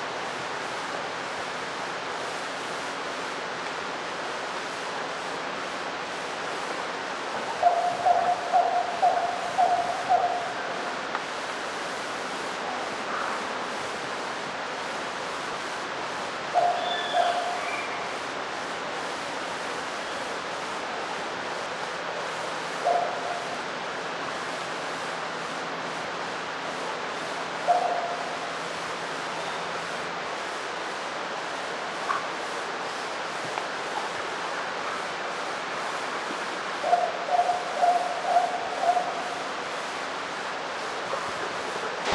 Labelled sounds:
Sungrebe (Heliornis fulica)
- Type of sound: song